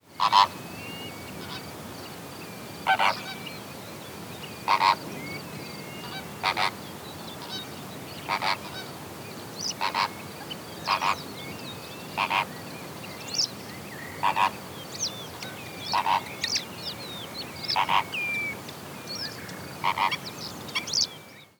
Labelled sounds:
Greater Flamingo (Phoenicopterus roseus)
- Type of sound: flight call
- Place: Salinas da Ribeira do Almargem, Tavira, Faro, Portugal
- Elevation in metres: 0
- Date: 2022-03-26 18:37